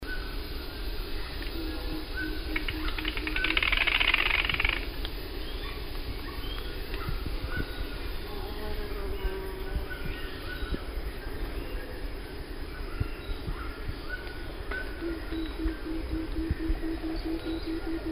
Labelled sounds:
Black-girdled Barbet (Capito dayi)
- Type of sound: call, song
- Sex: female, male
- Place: Itaituba, Para, Brazil
- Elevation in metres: 240
- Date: 2013-02-01 08:00